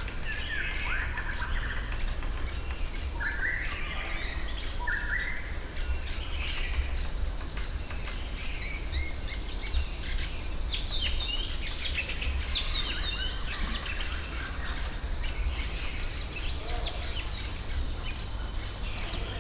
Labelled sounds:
Fulvous-breasted Woodpecker (Dendrocopos macei)
- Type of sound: song